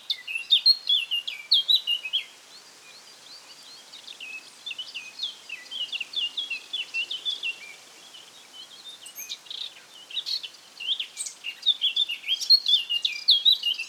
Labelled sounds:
Eurasian Blackcap (Sylvia atricapilla)
- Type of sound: song